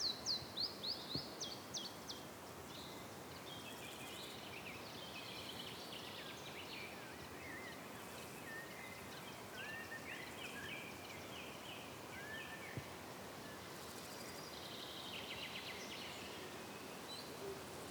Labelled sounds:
Common Chiffchaff (Phylloscopus collybita)